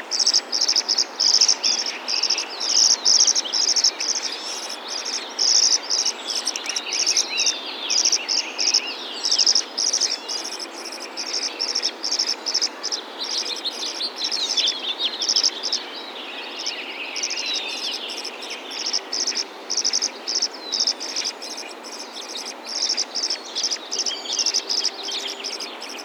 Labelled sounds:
Tree Swallow (Tachycineta bicolor)
- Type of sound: song